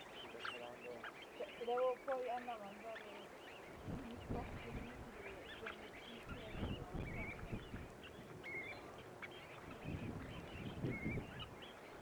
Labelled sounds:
Dunlin (Calidris alpina)